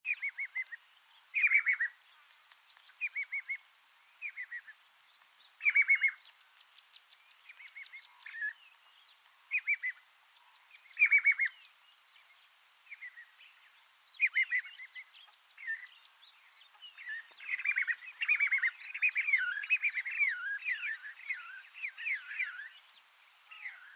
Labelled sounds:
Red-faced Mousebird (Urocolius indicus)
- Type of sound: call
- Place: Grahamstown, Western District, Eastern Cape, South Africa
- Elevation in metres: 360
- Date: 2016-01-09 12:00
- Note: A small flock of these birds seen foraging in low bush in the morning in summer